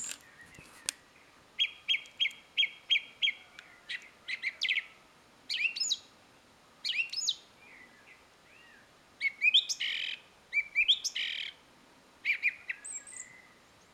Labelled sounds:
Song Thrush (Turdus philomelos)
- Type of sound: song